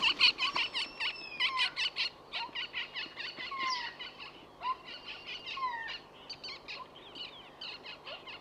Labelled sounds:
Common Tern (Sterna hirundo)
- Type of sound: aberrant, begging call, flight call
- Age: juvenile
- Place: Matsalu National Park, Ridala Parish, Läänemaa, Estonia
- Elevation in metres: 0
- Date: 2020-07-09 08:30
- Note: I'm not 100% sure but I guess it's an odd young Common Tern !